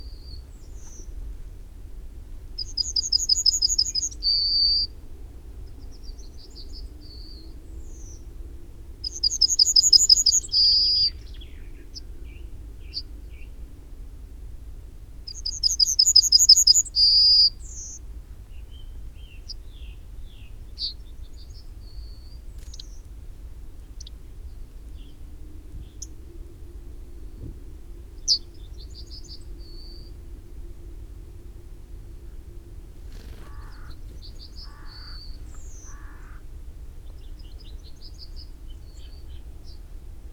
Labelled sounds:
Yellowhammer (Emberiza citrinella)
- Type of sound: song
- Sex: male
- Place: Ryedale District (near Helperthorpe), North Yorkshire, England, United Kingdom
- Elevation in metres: 80
- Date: 2013-03-05 07:35